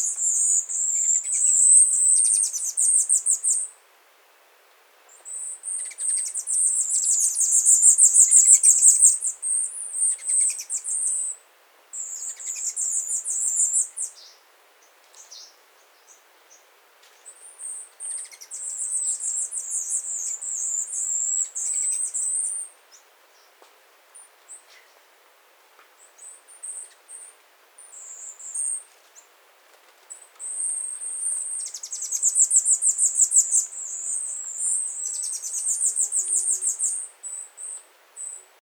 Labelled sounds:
Tanager Finch (Oreothraupis arremonops)
- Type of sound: song